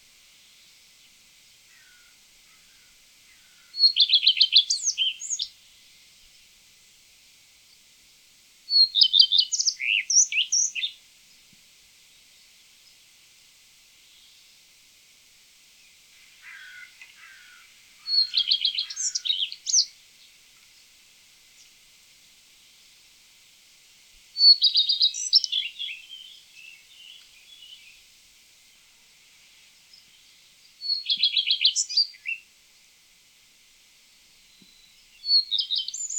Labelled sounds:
Common Redstart (Phoenicurus phoenicurus)
- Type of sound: song